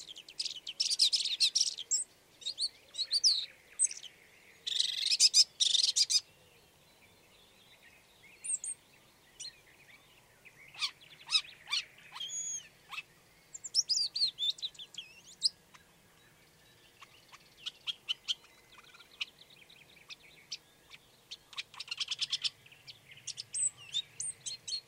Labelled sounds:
Red-backed Shrike (Lanius collurio)